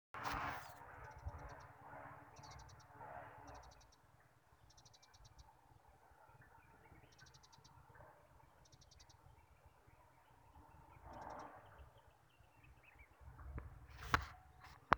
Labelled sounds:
Beautiful Sunbird (Cinnyris pulchellus)
- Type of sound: call
- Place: olasiti arusha, Tanzania
- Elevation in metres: 1300
- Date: 2018-05-24 11:34
- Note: a male bird calling near a female